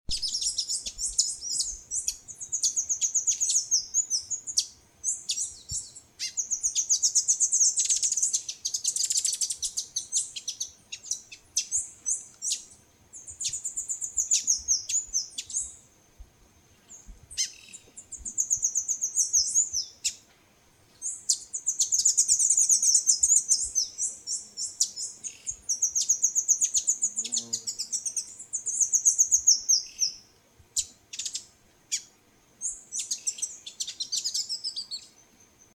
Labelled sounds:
Guira Tanager (Hemithraupis guira)
- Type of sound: alarm call, call, song
- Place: Carajás National Park - Parauapebas - Pará - Brasíl, Brazil
- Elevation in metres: 200
- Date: 2017-05-11 12:30